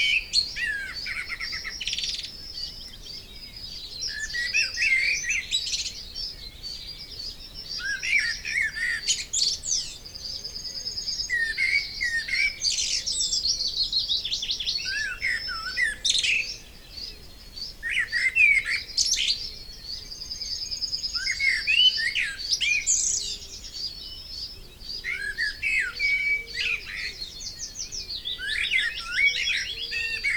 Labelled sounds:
Willow Warbler (Phylloscopus trochilus)